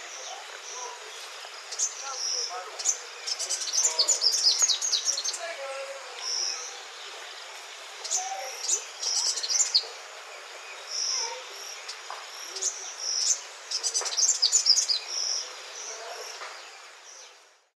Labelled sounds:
Olive-bellied Sunbird (Cinnyris chloropygius)
- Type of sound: song